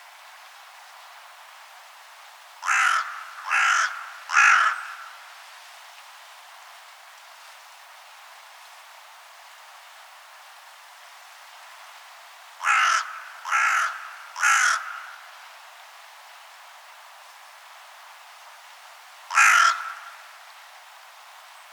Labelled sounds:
Hooded Crow (Corvus cornix)
- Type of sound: call